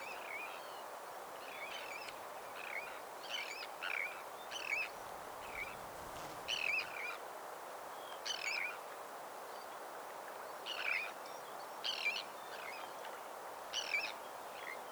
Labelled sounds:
Sandwich Tern (Thalasseus sandvicensis)
- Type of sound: flight call